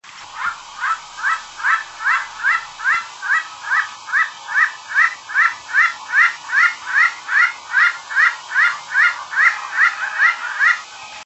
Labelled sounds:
Groove-billed Toucanet (Aulacorhynchus sulcatus)
- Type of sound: call
- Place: Rancho Grande, Parque Nacional Henri Pittier, Aragua, Venezuela
- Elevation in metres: 1100
- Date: 2004-02-28 09:30